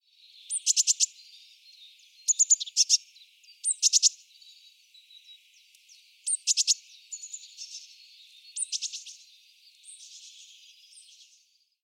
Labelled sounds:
Eurasian Blue Tit (Cyanistes caeruleus)
- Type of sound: call
- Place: Pinneberg (near Elmshorn), Schleswig-Holstein, Germany
- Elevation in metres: 10
- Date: 2016-04-17 07:13